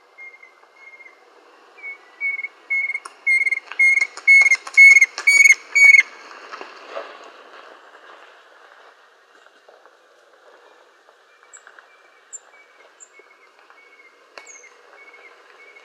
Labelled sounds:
Eared Quetzal (Euptilotis neoxenus)